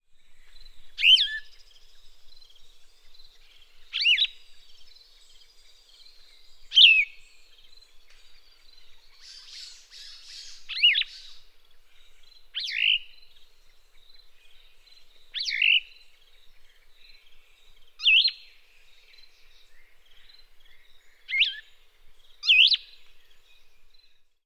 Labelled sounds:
Plumbeous Vireo (Vireo plumbeus)
- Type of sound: song
- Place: Cave Creek, Chiricahua Mountains, Cochise County, Arizona, United States
- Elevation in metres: 1570
- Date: 2008-07-11 06:14